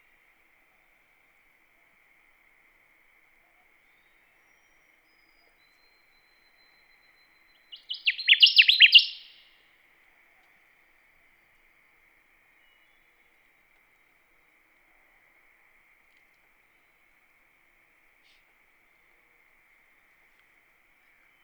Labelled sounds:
Connecticut Warbler (Oporornis agilis)
- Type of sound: song